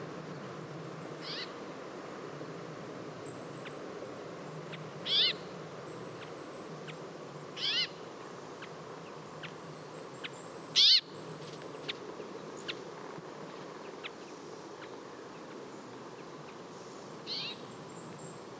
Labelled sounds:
Brambling (Fringilla montifringilla)
- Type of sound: flight call
- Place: Great Britain (near Hawkshead), Cumbria, England, United Kingdom
- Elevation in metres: 240
- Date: 2021-11-08 07:30
- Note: Single bird flying overhead, seen in silhouette